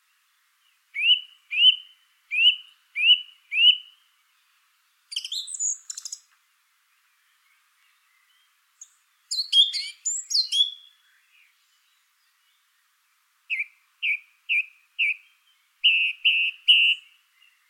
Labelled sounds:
Song Thrush (Turdus philomelos)
- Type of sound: song